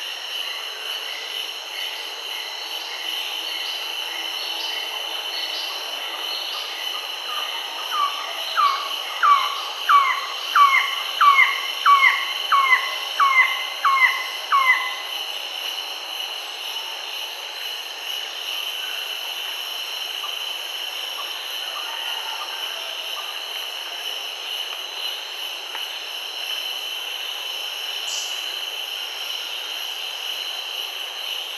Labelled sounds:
Red-naped Trogon (Harpactes kasumba)
- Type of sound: song